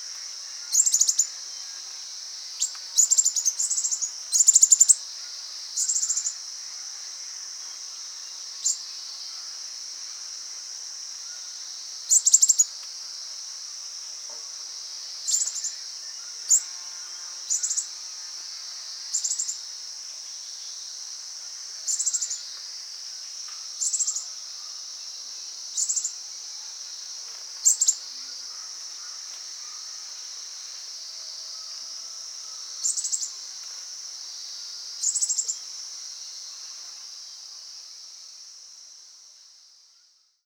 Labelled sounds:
Crimson Sunbird (Aethopyga siparaja)